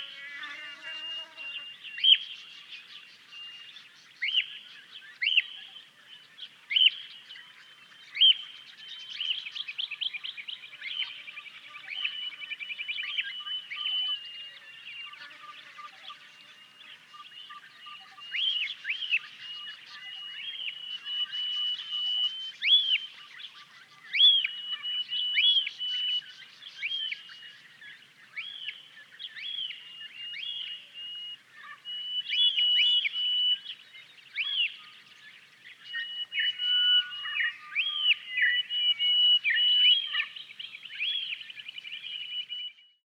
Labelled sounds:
Cockatiel (Nymphicus hollandicus)
- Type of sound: call